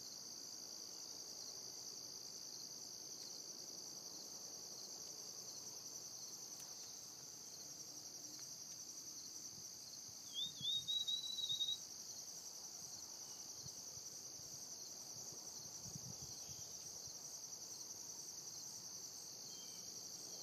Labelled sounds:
Field Sparrow (Spizella pusilla)
- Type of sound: song